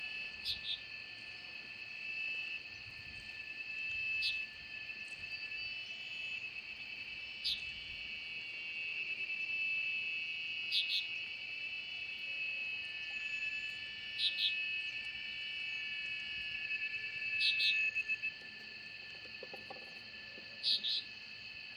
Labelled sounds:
Brown-chested Martin (Progne tapera)
- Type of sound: call
- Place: Embrapa Arroz-Feijão, Goianira, Goiás, Brazil
- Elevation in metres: 750
- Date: 2023-10-04 7:39